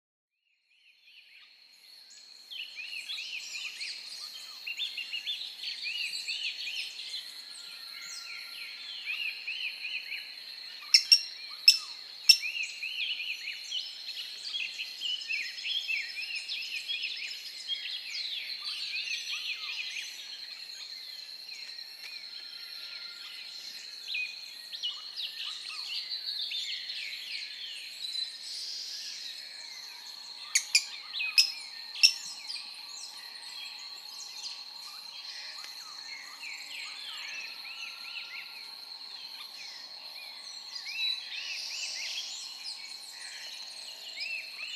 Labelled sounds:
Brown-breasted Bamboo Tyrant (Hemitriccus obsoletus)
- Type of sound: song
- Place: Intervales State Park. Mirante, Brazil
- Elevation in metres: 900
- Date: 2013-12-28 07:00